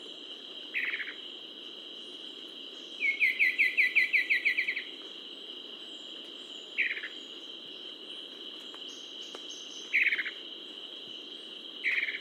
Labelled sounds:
Bicolored Antvireo (Dysithamnus occidentalis)
- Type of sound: call, song
- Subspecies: occidentalis
- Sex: male
- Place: PNN Tatamá - Cerro Montezuma, Colombia
- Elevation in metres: 1700
- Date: 2017-01-16 07:00